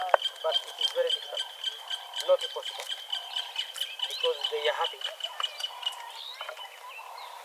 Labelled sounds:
Nubian Woodpecker (Campethera nubica)
- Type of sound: call
- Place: Ngorongoro, Arusha Region, Tanzania
- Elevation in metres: 1100
- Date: 2018-06-13 10:00
- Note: In the forest, during a hunting party with the Hadzabe tribe. Maybe a Tockus nasutus? A Hornbill had been seen 30 minutes before. Note that the geographical location of the site is uncertain. Thanks for your help. Bernard Identification by James Bradley